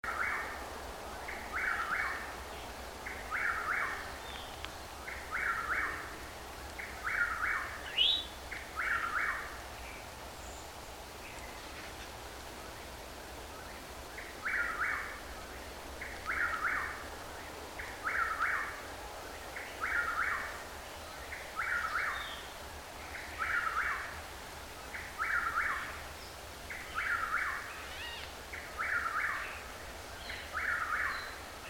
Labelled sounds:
Chuck-will's-widow (Antrostomus carolinensis)
- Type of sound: call, song
- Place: Tillinghast Pond Management Area (near West Greenwich), Kent County, Rhode Island, United States
- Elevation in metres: 130
- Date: 2022-06-01 08:30
- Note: Calling and singing in same area with A. vociferus in close proximity